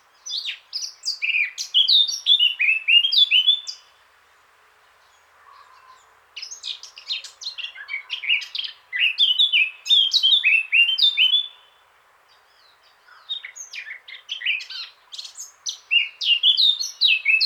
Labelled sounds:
Eurasian Blackcap (Sylvia atricapilla)